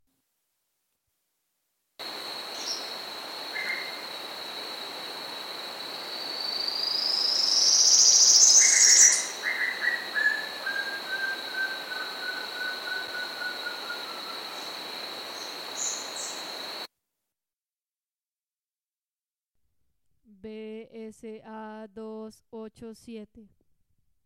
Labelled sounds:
Schwartz's Antthrush (Chamaeza turdina)
- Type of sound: call, song
- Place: Río Gazaunta cuenca alta, Miralindo, Medina, Cundinamarca, Colombia
- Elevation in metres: 1200
- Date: 1997-11-01